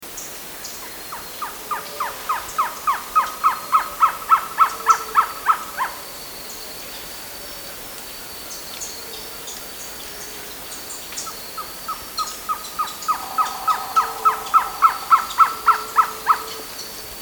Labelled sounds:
Surucua Trogon (Trogon surrucura)
- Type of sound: canto/song
- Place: Parque Estadual Vila Rica do Espirito Santo, fenix, paraná, Brazil
- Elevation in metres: 365
- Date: 2012-07-14
- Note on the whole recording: avistada/seen